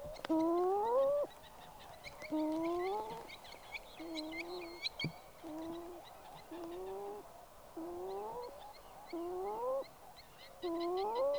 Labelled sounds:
Common Diving Petrel (Pelecanoides urinatrix)
- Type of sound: song